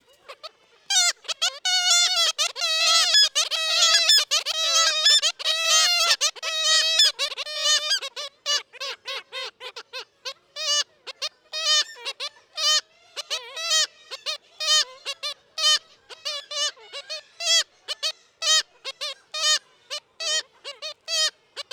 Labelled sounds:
Black-legged Kittiwake (Rissa tridactyla)
- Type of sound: call
- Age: adult
- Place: Northumberland, England, United Kingdom
- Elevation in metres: 10
- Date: 2007-05-04 11:00
- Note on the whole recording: kittiwake call, mic on ledge